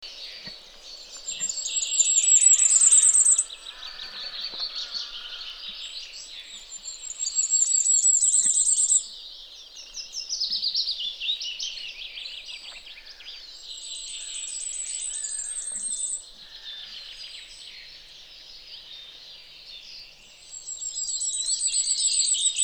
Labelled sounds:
Common Firecrest (Regulus ignicapilla)
- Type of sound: song
- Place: Spithami / Spithamn, Lääne-Nigula Parish, Lääne maakond, Estonia
- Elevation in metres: 10
- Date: 2019-05-16 09:00